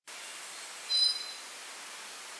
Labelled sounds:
Brown-backed Solitaire (Myadestes occidentalis)
- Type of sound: call
- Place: Km 260 on Hwy 16 to Yecora, Sonora, Mexico
- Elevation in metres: 1700
- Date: 2015-08-15 07:50
- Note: High pass filter ran and amplified. Recording clipped from XC289186